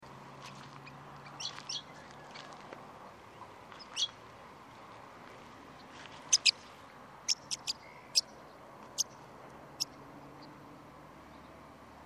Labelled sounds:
Australian Pipit (Anthus australis)
- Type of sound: call
- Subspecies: australis
- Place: Golf Course, Exmouth, Australia
- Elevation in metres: 5
- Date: 2012-05-22 07:10
- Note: Calls of a flushed bird. Recording equipment: Telinga Pro 7 Stereo Dat mic, sound devices 702